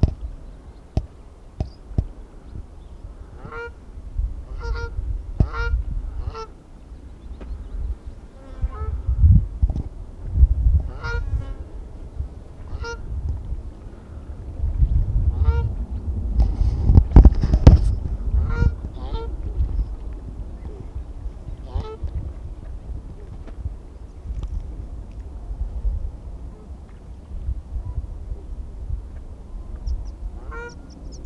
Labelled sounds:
South African Shelduck (Tadorna cana)
- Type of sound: call